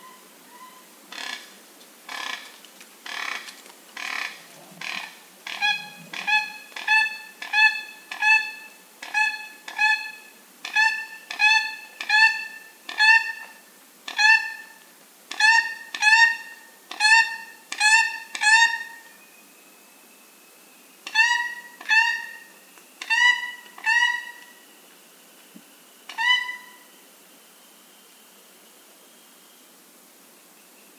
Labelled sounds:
Plate-billed Mountain Toucan (Andigena laminirostris)